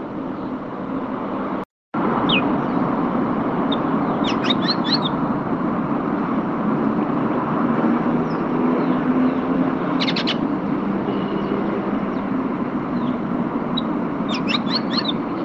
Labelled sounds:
Carib Grackle (Quiscalus lugubris)